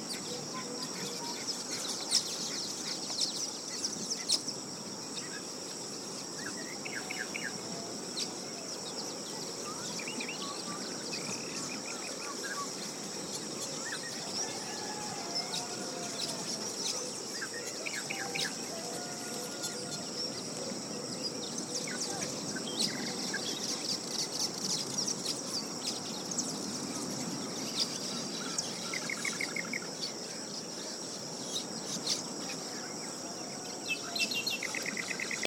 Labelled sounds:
Lesser Swamp Warbler (Acrocephalus gracilirostris)
- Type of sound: song